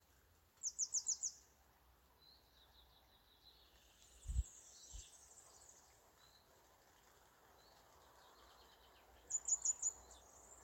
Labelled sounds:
Grey Wagtail (Motacilla cinerea)
- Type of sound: song
- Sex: male
- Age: adult
- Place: San Giovanni in Fiore, Provincia di Cosenza, Calabria, Italy
- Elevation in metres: 1200
- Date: 2020-05-06 15:00